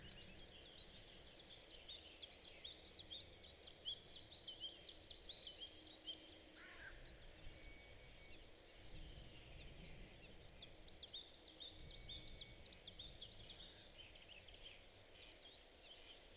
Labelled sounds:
Lanceolated Warbler (Locustella lanceolata)
- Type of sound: song
- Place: Cheremukhovo, gorod Severouralsk, Sverdlovskaya oblast', Russian Federation
- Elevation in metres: 190
- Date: 2017-06-16 08:00